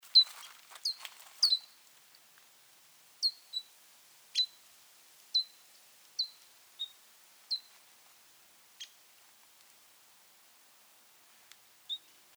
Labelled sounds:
Abert's Towhee (Melozone aberti)
- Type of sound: call
- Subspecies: aberti
- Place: San Simon Cienega, Cochise County, Arizona, United States
- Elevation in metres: 1100
- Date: 2008-12-10 09:01
- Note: 2nd cut of these individuals, which seem to be giving different types of call; [previously used subspecies 'vorhiesi' used by Phillips et al. not used by IOC now]